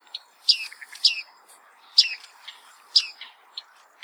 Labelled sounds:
Bearded Reedling (Panurus biarmicus)
- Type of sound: call
- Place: Harelbeke, West Flanders, Flanders, Belgium
- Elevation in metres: 10
- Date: 2014-03-14 11:00